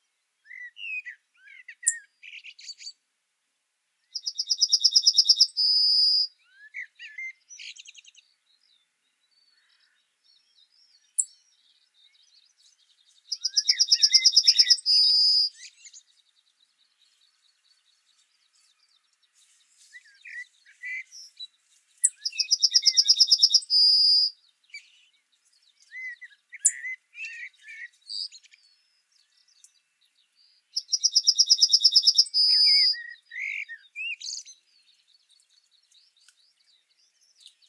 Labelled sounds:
Yellowhammer (Emberiza citrinella)
- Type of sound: song